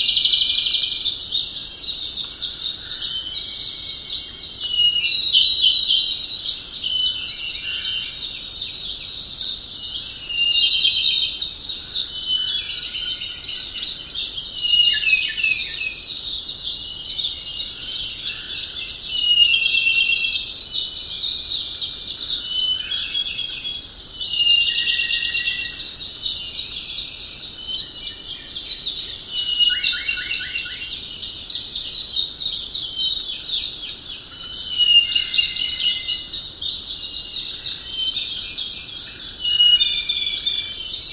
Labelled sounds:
Ryukyu Robin (Larvivora komadori)